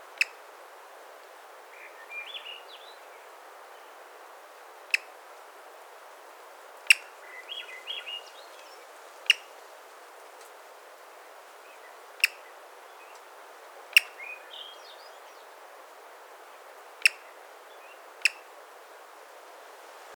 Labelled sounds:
Black-backed Woodpecker (Picoides arcticus)
- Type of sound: call